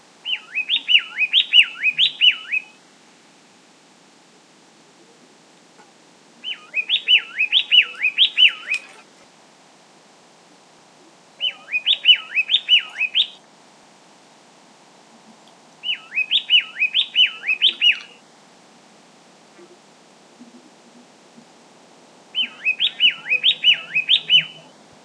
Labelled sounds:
Rufous-bellied Tit (Melaniparus rufiventris)
- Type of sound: song
- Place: Antenna Road, 20km before Rundu on B8, Namibia
- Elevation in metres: 1100
- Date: 2016-09-10 08:30